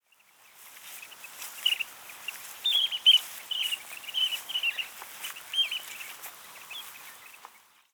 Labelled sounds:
Rufous-chested Plover (Charadrius modestus)
- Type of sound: alarm call, flight call
- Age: adult
- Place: Desembocadura del rio Maipo, Chile
- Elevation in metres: 0
- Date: 2022-04-30 08:30